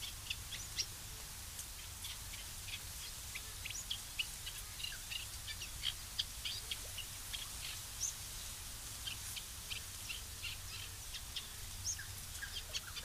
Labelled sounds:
African Reed Warbler (Acrocephalus baeticatus)